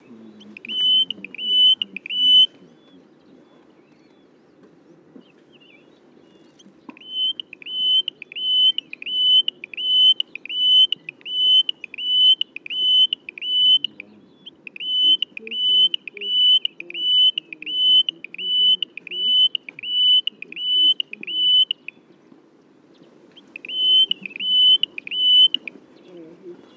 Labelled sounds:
Taiwan Bush Warbler (Locustella alishanensis)
- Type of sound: song
- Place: Xiulin Township (Wulung), Hualien County, Taiwan
- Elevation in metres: 3300
- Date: 2018-04-26 06:58
- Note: Tascam DR100 MKIII + Telinga Stereo MKII + 22" Paraloba